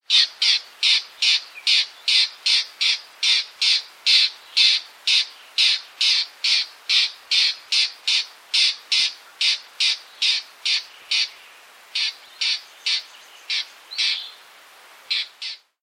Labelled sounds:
Mocking Cliff Chat (Thamnolaea cinnamomeiventris)
- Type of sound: alarm call
- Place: Assegaai Trails, Grahamstown, Western District, Eastern Cape, South Africa
- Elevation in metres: 260
- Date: 2021-06-09 10:56
- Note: One of two, possible three birds calling rom a low cliff face. This alarm call brought in Red-winged Starlings to investigate, although I did not see the reason for the alarm